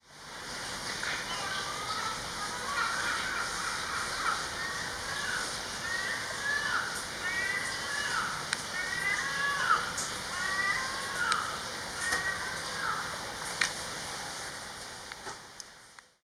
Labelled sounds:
Yellow-legged Gull (Larus michahellis)
- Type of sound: call, long call
- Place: Hôtel du Musée, Arles, Provence-Alpes-Côte d'Azur, France
- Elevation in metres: 10
- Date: 2017-04-07 07:27